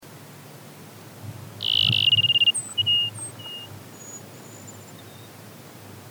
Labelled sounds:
Cassin's Sparrow (Peucaea cassinii)
- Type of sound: song
- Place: Kim, Las Animas County, Colorado, United States
- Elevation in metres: 1700
- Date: 2013-05-28 08:15
- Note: A song-type variant - all on one pitch. Habitat is mixed shortgrass prairie and agricultural land